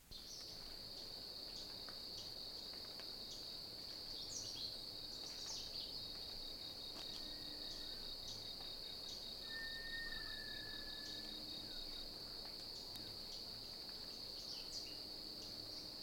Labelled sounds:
Little Tinamou (Crypturellus soui)
- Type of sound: song
- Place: Inspección de Policía Virolín Cuchilla de la Vieja (Costilla del Fara), Virolín, Charalá, Santander, Colombia
- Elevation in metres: 1750
- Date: 1997-05-01